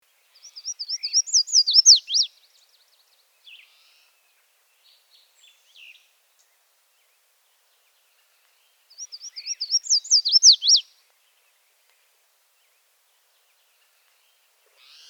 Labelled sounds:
Red-faced Warbler (Cardellina rubrifrons)
- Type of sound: song
- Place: Reef Campground, Carr Canyon, Cochise Co., Arizona, United States
- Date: 2009-05-21 07:10